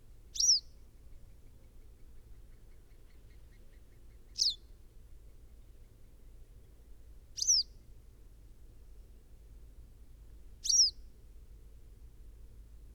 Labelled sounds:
Western Yellow Wagtail (Motacilla flava)
- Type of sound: call